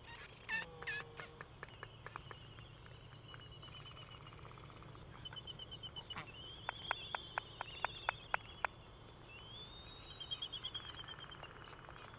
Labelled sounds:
Laysan Albatross (Phoebastria immutabilis)